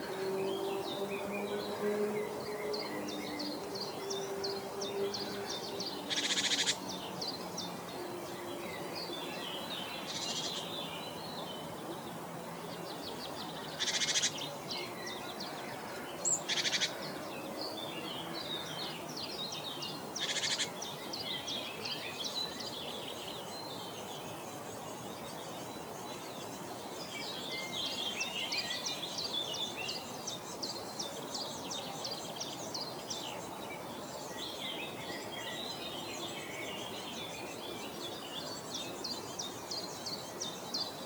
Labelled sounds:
Great Tit (Parus major)
- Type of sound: begging call, call, ..& juvenile
- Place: Bobingen / Schwettinger -in Bayern, Germany
- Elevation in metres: 500
- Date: 2019-05-16 08:30